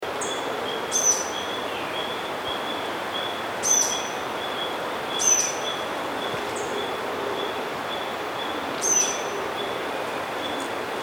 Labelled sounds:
Rufous-breasted Flycatcher (Leptopogon rufipectus)
- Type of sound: call
- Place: Otun Quimbaya Reserve, Colombia
- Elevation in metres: 1900
- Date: 2014-04-08 08:00